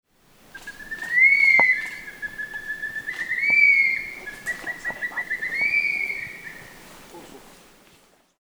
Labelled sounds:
Black Hawk-Eagle (Spizaetus tyrannus)
- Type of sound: canto em voo
- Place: Mata dos Caetés, Vargem Alta-ES, Espírito Santo, Brazil
- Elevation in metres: 940
- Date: 2017-07-12 10:40